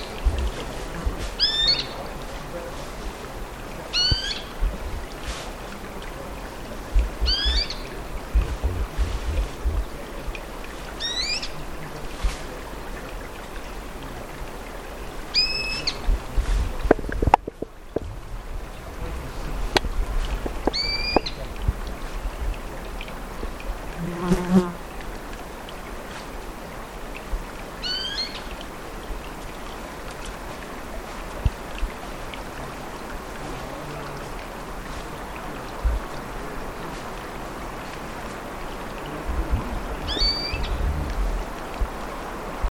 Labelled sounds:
Eared Quetzal (Euptilotis neoxenus)